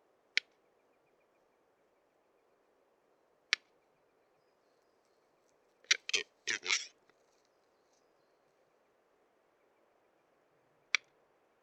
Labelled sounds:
Western Capercaillie (Tetrao urogallus)
- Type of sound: song